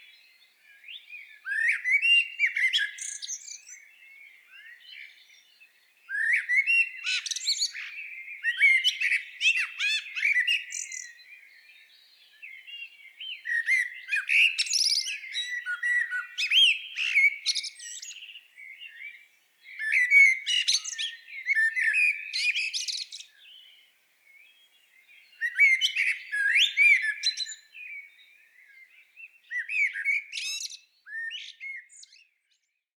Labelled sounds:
Common Blackbird (Turdus merula)
- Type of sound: dawn song